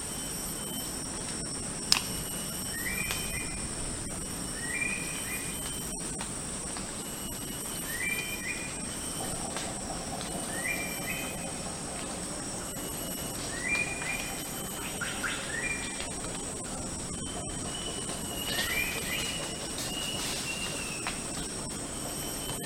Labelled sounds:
Changeable Hawk-Eagle (Nisaetus cirrhatus)
- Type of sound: call